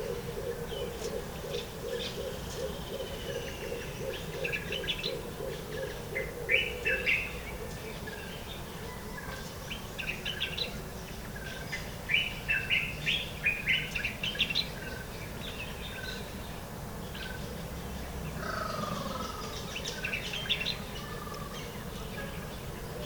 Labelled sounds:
Common Bulbul (Pycnonotus barbatus)